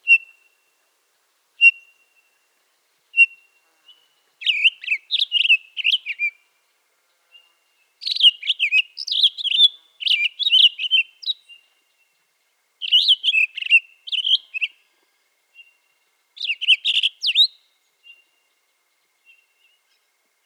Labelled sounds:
Townsend's Solitaire (Myadestes townsendi)